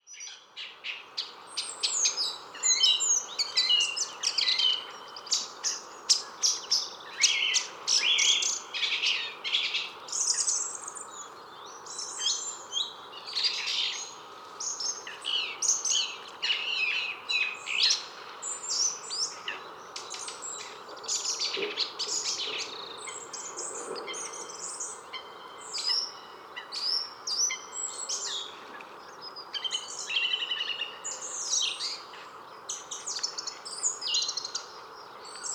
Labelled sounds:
Song Thrush (Turdus philomelos)
- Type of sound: song
- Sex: male
- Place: Great Britain (near Saint Mellons), Cardiff, Wales, United Kingdom
- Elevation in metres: 10
- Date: 2022-01-15 09:57
- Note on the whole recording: Stereo parabola to Zoom f6, HPF applied. 2 Males counter singing 20m apart, best heard through headphones